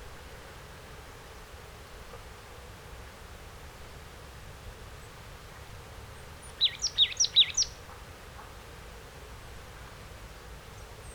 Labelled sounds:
Marsh Tit (Poecile palustris)